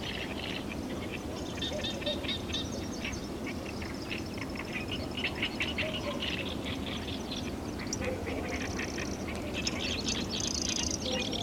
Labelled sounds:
Pallas's Grasshopper Warbler (Helopsaltes certhiola)
- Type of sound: song